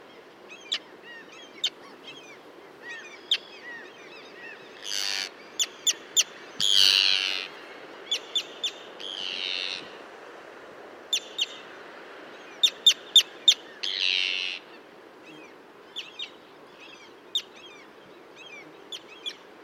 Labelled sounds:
Arctic Tern (Sterna paradisaea)
- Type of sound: alarm call, call
- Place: Hällögern; Västerbotten, Sweden
- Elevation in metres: 3
- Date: 2018-07-14 13:30